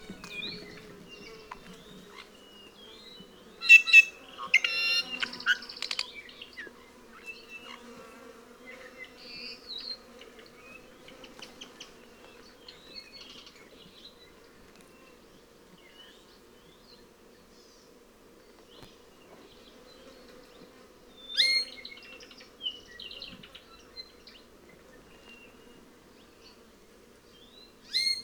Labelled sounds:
Iiwi (Drepanis coccinea)
- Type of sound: song, subsong
- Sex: male
- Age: adult
- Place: Hilo, Hawaii County, Hawaii, United States
- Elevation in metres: 1900
- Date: 2023-01-13 10:12